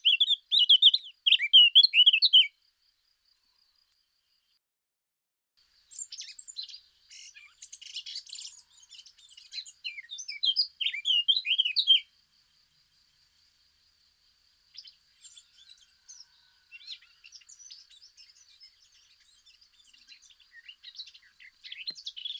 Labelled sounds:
Eurasian Blackcap (Sylvia atricapilla)
- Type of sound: song